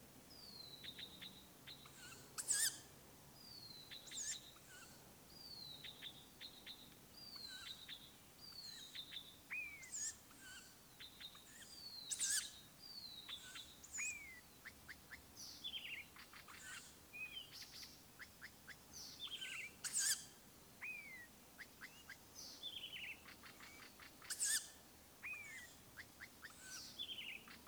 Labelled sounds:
Tawny Owl (Strix aluco)
- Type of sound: begging call
- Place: Neretas pagasts, Nereta Municipality, Latvia
- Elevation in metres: 100
- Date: 2019-06-22 23:56